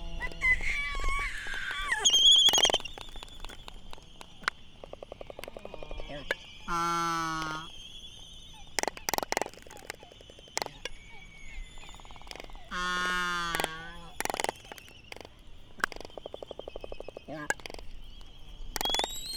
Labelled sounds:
Laysan Albatross (Phoebastria immutabilis)
- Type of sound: call